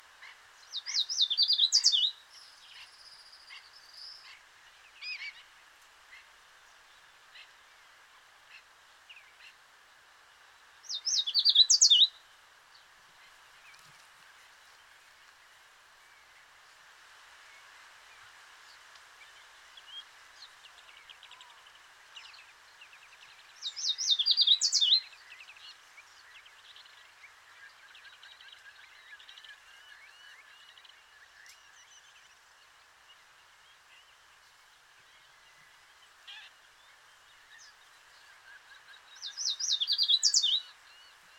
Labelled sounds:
Mangrove Warbler (Setophaga petechia)
- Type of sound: song
- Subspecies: rhizophorae
- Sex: male
- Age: adult
- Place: Salina, Sinaloa, Mexico
- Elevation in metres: 0
- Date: 2020-06-29 09:30